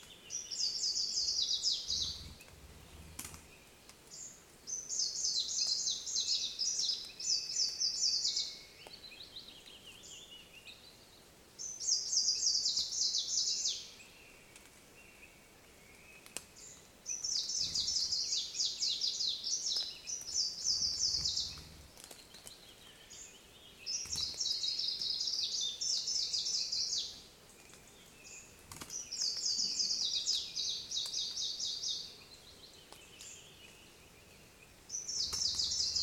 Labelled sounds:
Greenish Warbler (Phylloscopus trochiloides)
- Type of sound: song